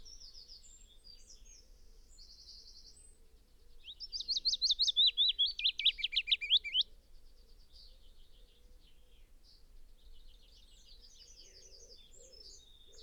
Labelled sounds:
Willow Warbler (Phylloscopus trochilus)
- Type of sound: song